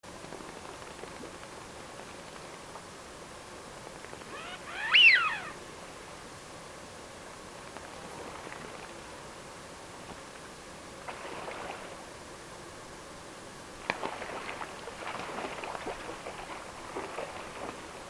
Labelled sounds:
Eurasian Wigeon (Mareca penelope)
- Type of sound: call, song
- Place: Momskiy Natsional'nyy Ulus, Sakha Republic, Russian Federation
- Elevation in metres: 500
- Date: 2021-06-12 13:00